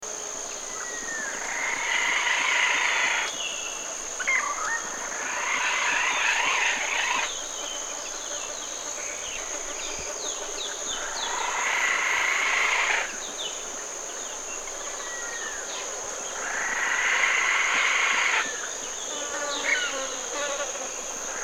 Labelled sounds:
Woodford's Rail (Hypotaenidia woodfordi)
- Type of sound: call
- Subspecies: immaculata
- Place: Isabel Island - 500m sw of Tiratonga village, Solomon Islands
- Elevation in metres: 480
- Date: 2015-09-22 09:23